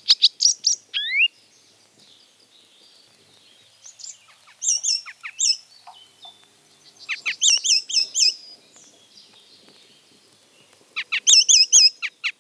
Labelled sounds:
Icterine Warbler (Hippolais icterina)
- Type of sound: song